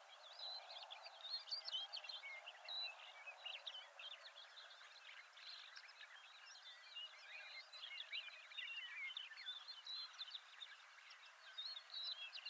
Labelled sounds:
Western Meadowlark (Sturnella neglecta)